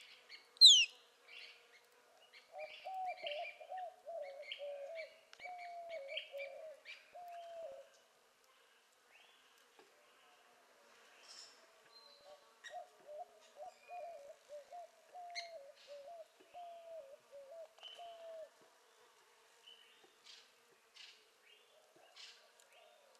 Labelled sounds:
Rose-throated Becard (Pachyramphus aglaiae)
- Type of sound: call